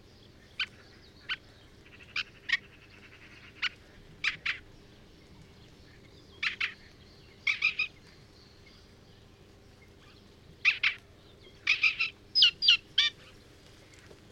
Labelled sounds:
Eurasian Reed Warbler (Acrocephalus scirpaceus)
- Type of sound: song
- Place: Wageningen, Wageningen, Gelderland, Netherlands
- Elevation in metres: 10
- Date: 2016-06-04 06:30
- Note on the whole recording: No filter applied. part of a longer recording where this sequence is repeated. Subdued beginning. Singing in reeds, c. 7 m. Misty weather. Before giving it a E , listen to it fully